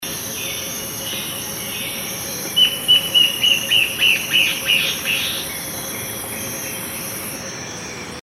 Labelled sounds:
Peruvian Warbling Antbird (Hypocnemis peruviana)
- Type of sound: song
- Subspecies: saturata
- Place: Napo: Payamino, Loreto-Coca road, Ecuador
- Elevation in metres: 350
- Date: 1996-12-17